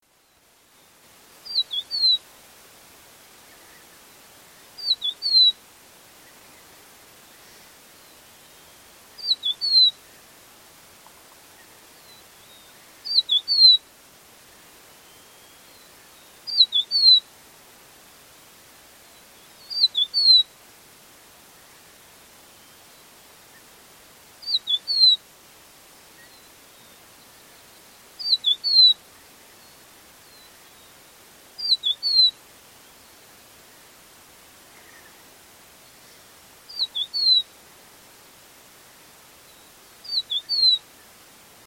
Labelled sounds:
Rufous-naped Lark (Mirafra africana)
- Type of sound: song
- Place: Somerset East, Western District, Eastern Cape, South Africa
- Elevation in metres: 600
- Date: 2018-10-08 07:00